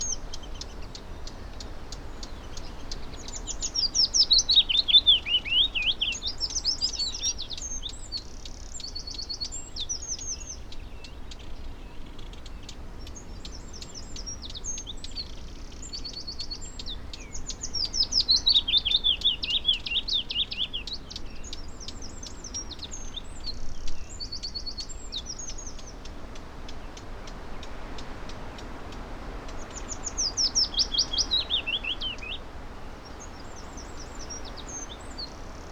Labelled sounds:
Willow Warbler (Phylloscopus trochilus)
- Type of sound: song
- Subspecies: trochilus
- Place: Ryedale District, (near Helperthorpe), North Yorkshire, England, United Kingdom
- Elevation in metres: 80
- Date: 2020-06-18 07:10